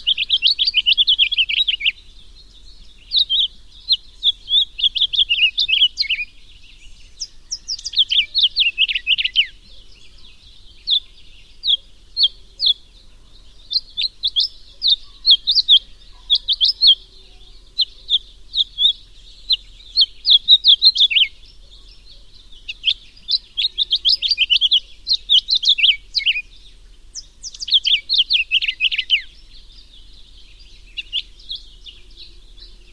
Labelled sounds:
House Finch (Haemorhous mexicanus)